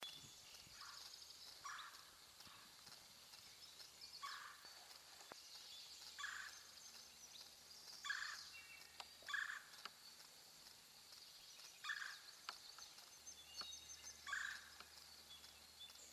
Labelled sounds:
Red-bellied Woodpecker (Melanerpes carolinus)
- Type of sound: call
- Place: Hill Higher State Forest, Harmony Township (near Panama), Chautauqua County, New York, United States
- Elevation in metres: 500
- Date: 2019-05-16 09:00